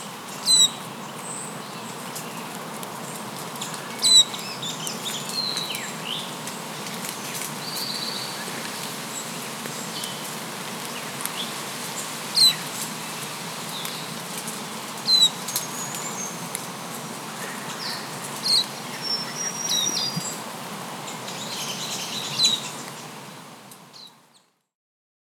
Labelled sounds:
Silvereye (Zosterops lateralis)
- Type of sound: call